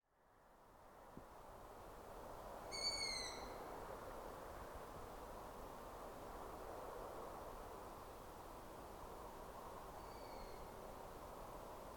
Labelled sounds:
Long-eared Owl (Asio otus)
- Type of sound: begging call
- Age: juvenile
- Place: Lurgan, Craigavon, Northern Ireland, United Kingdom
- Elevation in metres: 60
- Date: 2021-08-01 23:30
- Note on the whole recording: Begging calls of two juveniles on edge of garden; one much closer than other. Neither seen